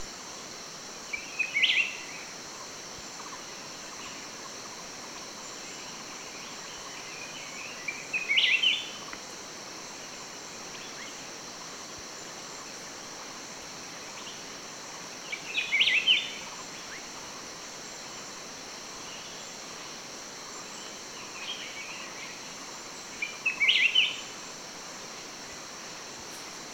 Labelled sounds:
Black-crested Bulbul (Rubigula flaviventris)
- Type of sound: song
- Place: Taksin Maharat National Park (near Mae Tho), Mueang Tak District, Chang Wat Tak, Thailand
- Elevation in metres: 950
- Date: 2014-03-08 09:15
- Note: A few birds in tops of bamboo. Steep trail down to Ton Krabak Yai, through tall primary forest